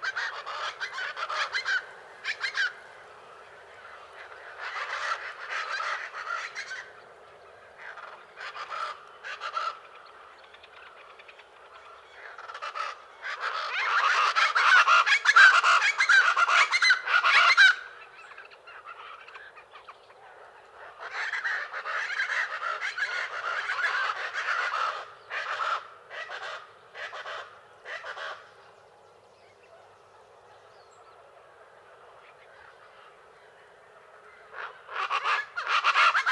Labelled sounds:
Plain Chachalaca (Ortalis vetula)